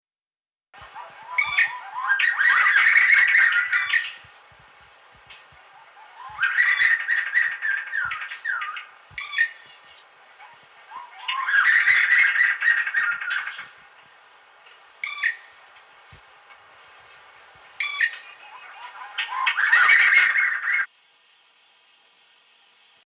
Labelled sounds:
Grey Laughingthrush (Garrulax maesi)
- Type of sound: song
- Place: Tam Dao, Vietnam